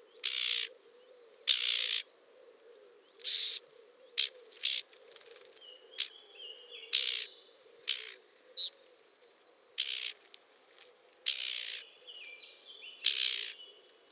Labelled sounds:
Eurasian Reed Warbler (Acrocephalus scirpaceus)